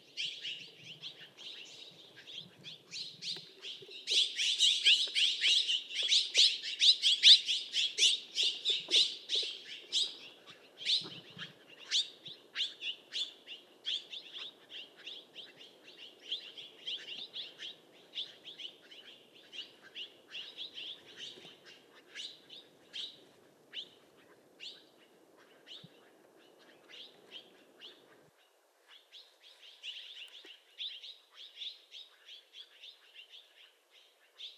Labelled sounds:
Mexican Jay (Aphelocoma wollweberi)
- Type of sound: call